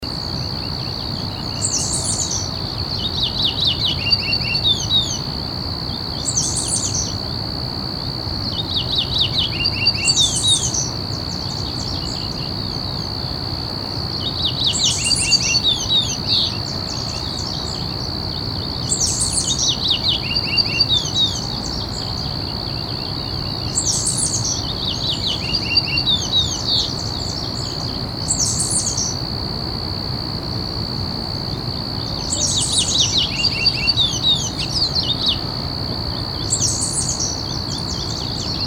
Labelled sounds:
Dull-colored Grassquit (Asemospiza obscura)
- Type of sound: song
- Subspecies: pauper
- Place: Pichincha: Mindo 1275 m, Ecuador
- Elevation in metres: 1275
- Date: 2023-03-31 05:55